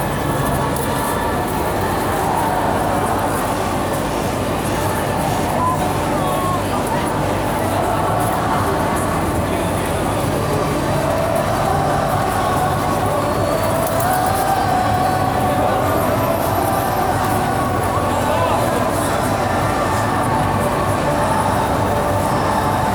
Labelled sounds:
Silver Gull (Chroicocephalus novaehollandiae)
- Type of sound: call